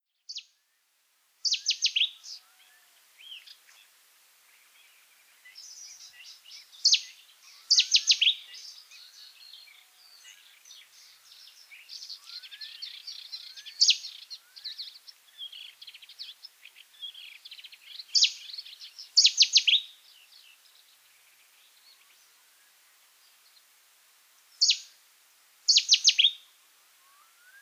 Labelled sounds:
Cetti's Warbler (Cettia cetti)
- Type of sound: song
- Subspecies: albiventris
- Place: Korgalzhyn nature reserve, Aqmola province, Kazakhstan
- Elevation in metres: 300
- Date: 2011-05-18 19:30